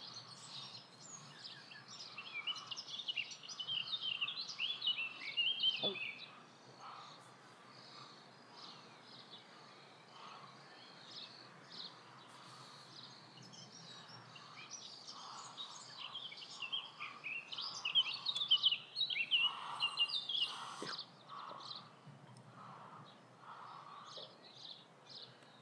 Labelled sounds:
Eurasian Blackcap (Sylvia atricapilla)
- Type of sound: song